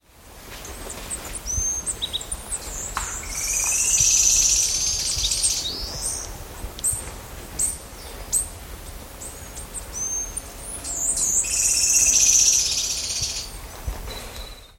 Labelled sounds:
Tepui Whitestart (Myioborus castaneocapilla)
- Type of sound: song
- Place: La Escalera, Bolívar, Venezuela
- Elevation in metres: 1400
- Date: 2010-12-14 00:00